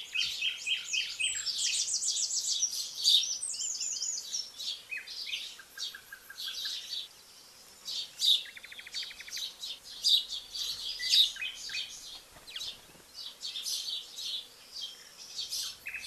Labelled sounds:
House Sparrow (Passer domesticus)